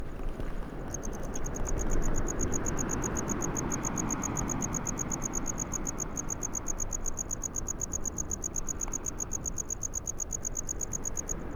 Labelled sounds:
Indian House Cricket (Gryllodes sigillatus)
- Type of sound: calling song
- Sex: male
- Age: adult
- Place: Tarrafal de São Nicolau, Tarrafal de Sao Nicolau, Cape Verde
- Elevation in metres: 0
- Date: 2023-01-26 23:17
- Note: Singing male in a crack in the wall of a building on the beach